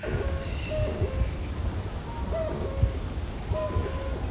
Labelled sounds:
Spix's Guan (Penelope jacquacu)
- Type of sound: call
- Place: Cocha Cashu Biological Station, Manu National Park, Peru
- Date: 2001-08-28
- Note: Habitat: Evergreen lowland forest, Flood plain forest. Ref: CC4B223